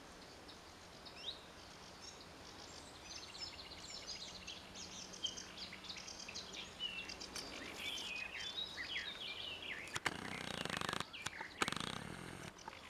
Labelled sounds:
Eurasian Blackcap (Sylvia atricapilla)
- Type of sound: song